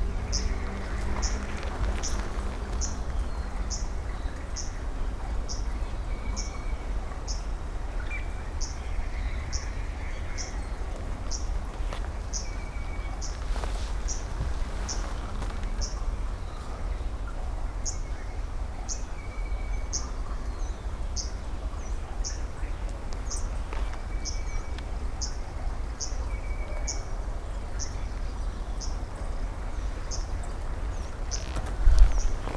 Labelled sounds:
Arctic Warbler (Phylloscopus borealis)
- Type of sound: call